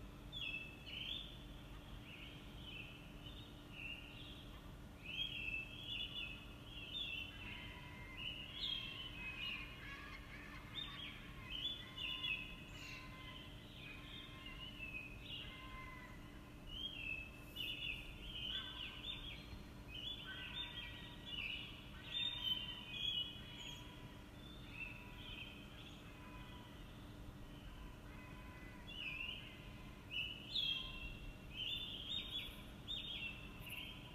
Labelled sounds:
Austral Thrush (Turdus falcklandii)